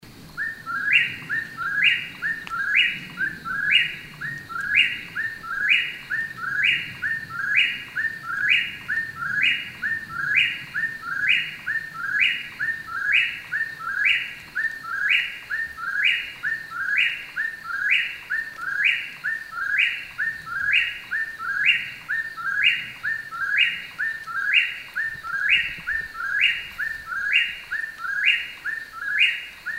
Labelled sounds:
Eastern Whip-poor-will (Antrostomus vociferus)
- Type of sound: song
- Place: Foothills Parkway, Walland, Tennessee, United States
- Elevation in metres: 600
- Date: 2013-05-22 21:00
- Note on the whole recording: Singing from saplings and pine forest